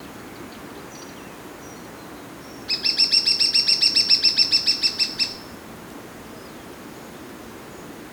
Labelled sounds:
Lesser Spotted Woodpecker (Dryobates minor)
- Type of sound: call
- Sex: male
- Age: adult
- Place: Lagoa da Aldeia Nova, Vila Real de Santo António, Faro, Portugal
- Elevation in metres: 0
- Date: 2020-08-24 10:00